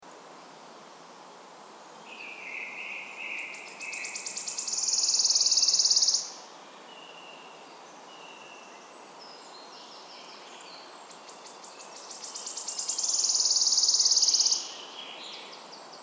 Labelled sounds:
Wood Warbler (Phylloscopus sibilatrix)
- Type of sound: song
- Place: Acres Down, New Forest, Hampshire, England, United Kingdom
- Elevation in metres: 60
- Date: 2016-06-16 15:31
- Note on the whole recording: This individual was doing a short display flight, with the introductory part of the song often made just prior to landing. The flights were short, between low perches in open pine forest (almost no understorey), and rather slow and fluttering. The bird moved between different perches every few song phrases. Same bird as XC324214, XC324215